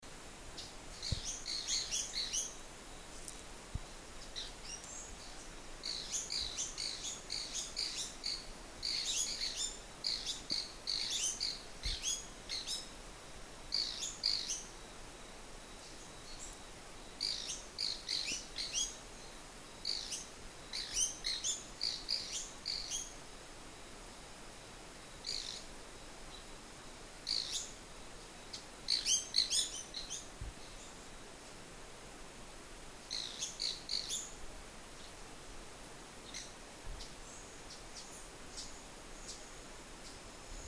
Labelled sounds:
Crested Ant Tanager (Habia cristata)
- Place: NP Tatama, Pueblo Rico. Risaralda department., Colombia
- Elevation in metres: 1450
- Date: 2010-02-03 7:20